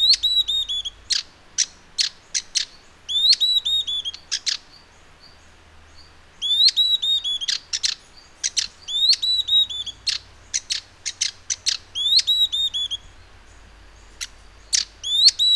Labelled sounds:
Brown-capped Tyrannulet (Ornithion brunneicapillus)